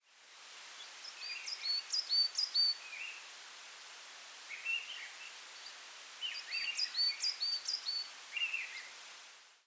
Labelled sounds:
Coal Tit (Periparus ater)
- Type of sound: song
- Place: Verrayes (near Lauzon), Valle d'Aosta, Valle d'Aosta, Italy
- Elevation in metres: 1500
- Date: 2021-01-31 07:56